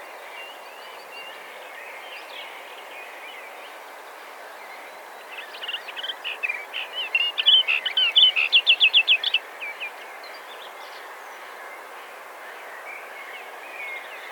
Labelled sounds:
Booted Warbler (Iduna caligata)
- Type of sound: song